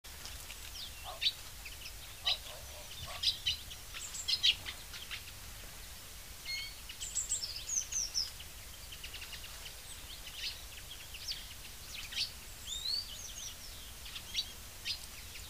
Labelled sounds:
Eurasian Tree Sparrow (Passer montanus)
- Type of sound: call
- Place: arroyo algarbe, hinojos, huelva, andalucía, Spain
- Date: 2016-01-14